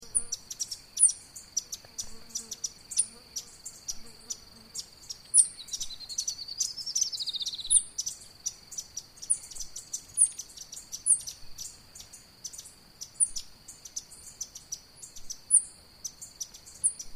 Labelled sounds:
Pale-legged Warbler (Myiothlypis signata)
- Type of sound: song
- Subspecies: flavovirens
- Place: A 2 km al W de El Monolito, límite del PN Calilegua, Jujuy, Argentina
- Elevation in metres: 1800
- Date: 2013-01-29 11:30